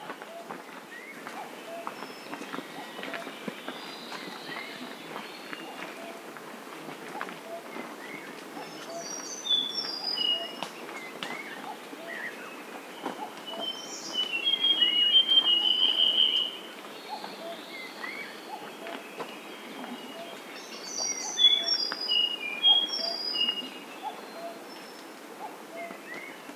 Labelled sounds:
Chinese Blue Flycatcher (Cyornis glaucicomans)
- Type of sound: song